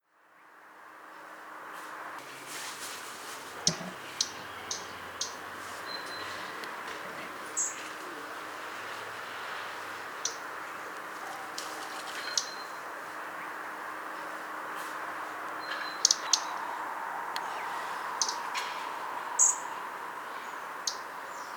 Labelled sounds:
Red-breasted Flycatcher (Ficedula parva)
- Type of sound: call
- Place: Campodarsego, Padova, Veneto, Italy
- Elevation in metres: 20
- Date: 2016-11-13 09:30